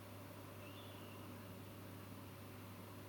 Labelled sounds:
Water Rail (Rallus aquaticus)
- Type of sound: nocturnal flight call
- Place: Val Müstair, Bezirk Inn, Graubünden, Switzerland
- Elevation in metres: 1400
- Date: 2020-05-24 00:00